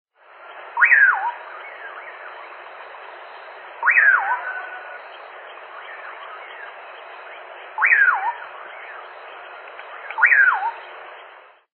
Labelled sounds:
Pauraque (Nyctidromus albicollis)
- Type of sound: song
- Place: Buena Vista, Santa Cruz, Bolivia
- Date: 1998-10-07